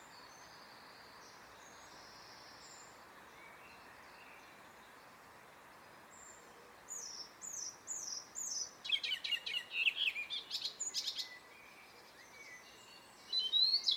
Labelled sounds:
Icterine Warbler (Hippolais icterina)
- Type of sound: song